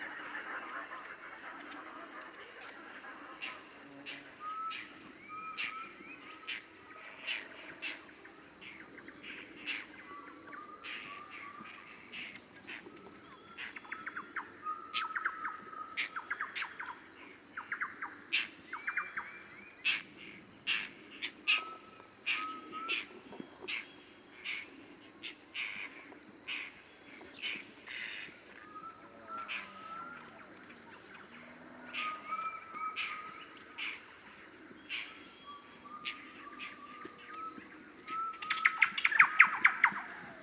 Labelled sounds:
Thrush-like Wren (Campylorhynchus turdinus)